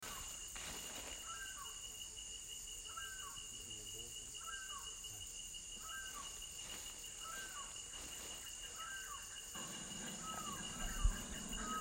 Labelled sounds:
Congo Serpent Eagle (Circaetus spectabilis)
- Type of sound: call
- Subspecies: spectabilis
- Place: Wassa East, Western Region, Ghana
- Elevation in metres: 80
- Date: 2019-01-23 09:15
- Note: Recording not modified. Two birds calling frequently, one eventually flying overhead. Nsuta Forest: thick rainforest, trail wide however